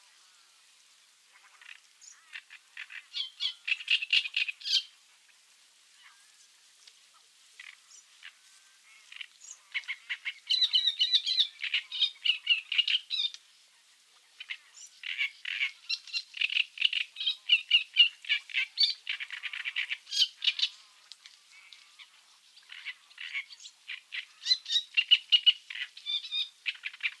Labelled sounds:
Great Reed Warbler (Acrocephalus arundinaceus)
- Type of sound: song
- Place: Etang du Bagnes, Languedoc-Rousillon, France
- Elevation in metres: 0
- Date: 2020-04-23 20:10